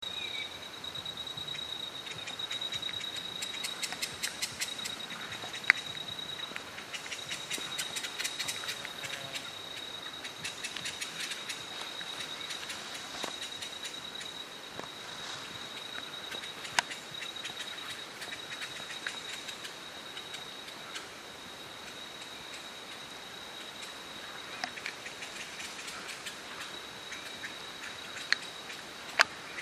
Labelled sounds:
Red-crowned Ant Tanager (Habia rubica)
- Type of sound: call
- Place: Borebi, São Paulo, Brazil
- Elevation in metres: 700
- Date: 2013-05-11 10:00